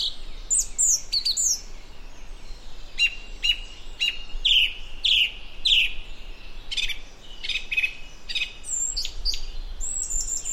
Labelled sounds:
Song Thrush (Turdus philomelos)
- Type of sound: song